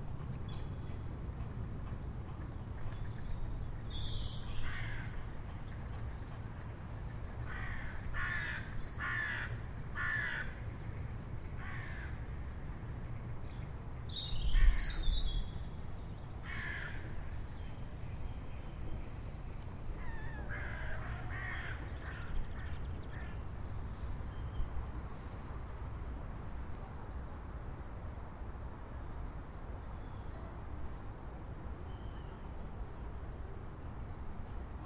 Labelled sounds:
Common Kingfisher (Alcedo atthis)
- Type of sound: call